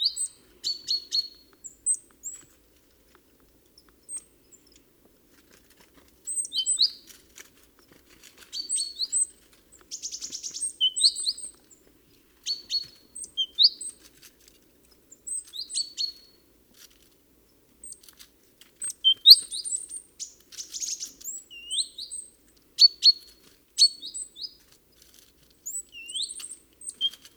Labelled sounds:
Great Tit (Parus major)
- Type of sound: lekking/play